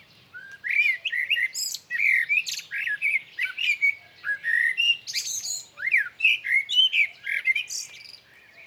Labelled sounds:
Common Blackbird (Turdus merula)
- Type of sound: song
- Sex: male
- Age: adult
- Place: Bratislava, Bratislava IV, Bratislavský kraj, Slovakia
- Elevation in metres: 140
- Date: 2023-05-28 10:00
- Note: the male was sitting over the path, the alluvial forest, high-passed